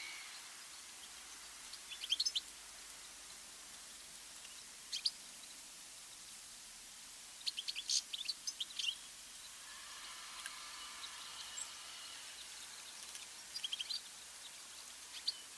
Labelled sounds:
European Goldfinch (Carduelis carduelis)